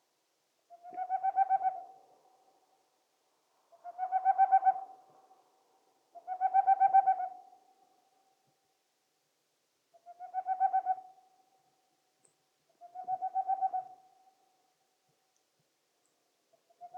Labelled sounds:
Boreal Owl (Aegolius funereus)
- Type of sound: song